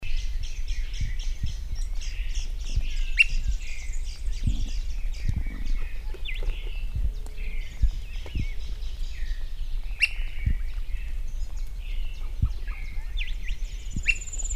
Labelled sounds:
Brown-crested Flycatcher (Myiarchus tyrannulus)
- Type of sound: call
- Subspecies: tyrannulus
- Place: Salta: Gallinato, 1370 m, Argentina
- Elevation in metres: 1370
- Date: 2015-11-03 06:43